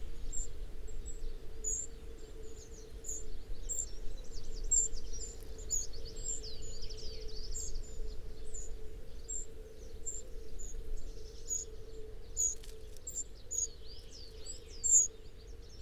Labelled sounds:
Eurasian Wren (Troglodytes troglodytes)
- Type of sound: call